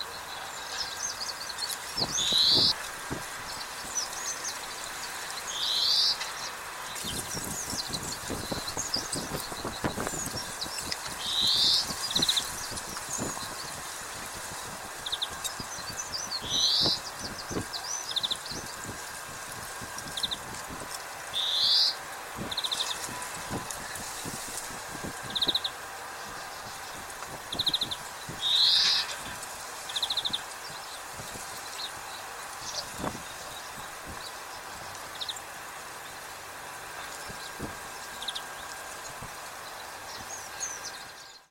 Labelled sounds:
European Greenfinch (Chloris chloris)
- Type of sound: call